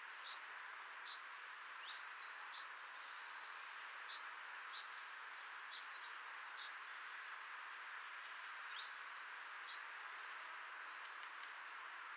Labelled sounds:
Common Cuckoo (Cuculus canorus)
- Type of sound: begging call